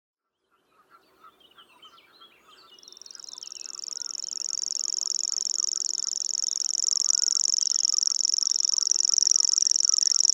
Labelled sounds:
Common Grasshopper Warbler (Locustella naevia)
- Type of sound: song
- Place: Mechels Broek, Mechelen, Antwerpen, Belgium
- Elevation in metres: 0
- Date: 2020-04-23 07:30